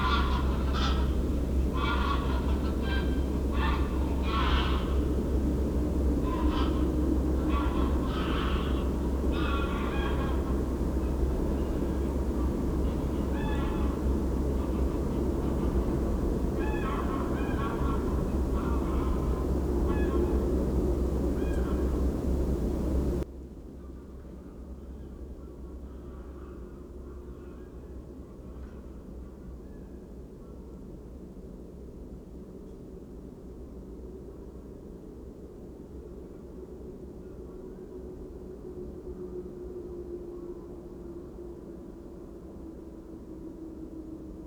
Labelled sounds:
Greylag Goose (Anser anser)
- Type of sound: nocturnal flight call